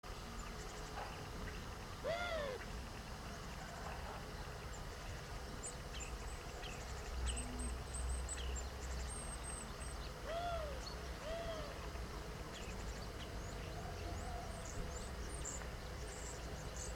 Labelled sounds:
Eurasian Collared Dove (Streptopelia decaocto)
- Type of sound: call
- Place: Cəngəmiran, Lerik, Ardabil Province, Azerbaijan
- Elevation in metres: 1100
- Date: 2019-04-04 07:00